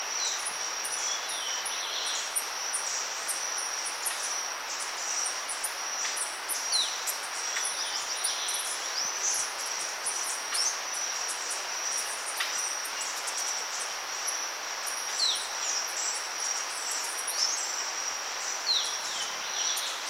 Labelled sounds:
Purple Honeycreeper (Cyanerpes caeruleus)
- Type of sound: call
- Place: Rio Negro/Rio Frio area, Tachira, Venezuela
- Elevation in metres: 400
- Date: 1996-12-26 08:00
- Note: ID certainty 100%. (Archiv. tape 50 side B track 28 seq. A)